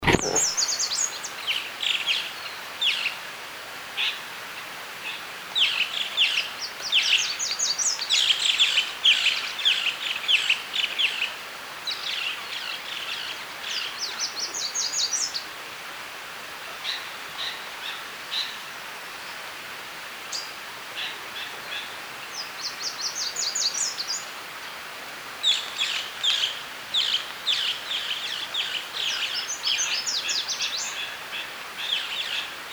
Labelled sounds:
Chestnut-capped Warbler (Basileuterus delattrii)
- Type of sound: song
- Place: La Paz, La Paz, Departamento de La Paz, Honduras
- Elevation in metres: 850
- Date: 2019-12-28 06:30
- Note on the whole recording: Grabado con Olympus LS-P4 a 1.5 km de la ciudad de la Paz con direccion a tierra colorada saliendo por la cueva del leon